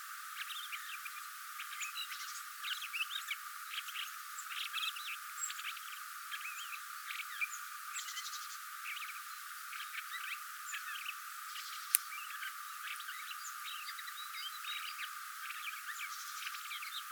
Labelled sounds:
Great Tit (Parus major)
- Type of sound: subsong